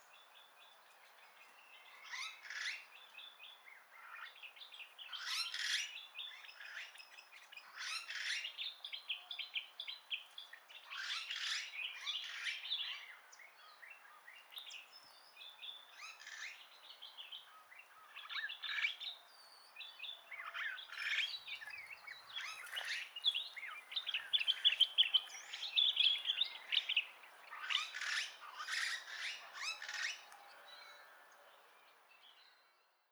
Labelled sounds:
Long-tailed Glossy Starling (Lamprotornis caudatus)
- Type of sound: call